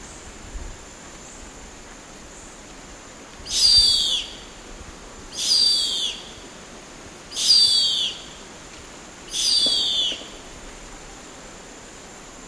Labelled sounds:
Harpy Eagle (Harpia harpyja)
- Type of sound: begging call
- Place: Rio Grande forest reserve, Bolívar, Venezuela
- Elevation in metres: 160
- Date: 2012-02-02 00:00